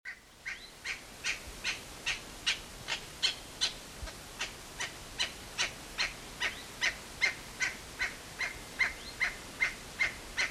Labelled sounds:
White-throated Toucanet (Aulacorhynchus albivitta)
- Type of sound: song
- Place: Quebrada San José / Río Toche, Colombia
- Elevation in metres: 2742
- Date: 1998-07-20